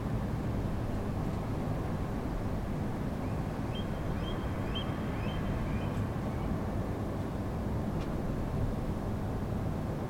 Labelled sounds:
Eurasian Stone-curlew (Burhinus oedicnemus)
- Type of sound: nocturnal flight call
- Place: C/ Tenerife (near Utebo), Zaragoza, Aragón, Spain
- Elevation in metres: 220
- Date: 2021-09-22 00:30